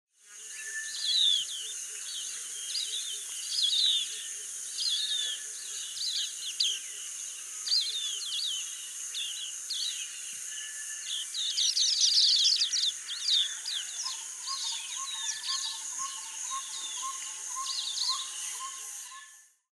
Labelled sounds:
Southern Yellow White-eye (Zosterops anderssoni)
- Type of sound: call
- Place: Shakawe River Lodge area, Botswana
- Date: 2016-11-20 16:00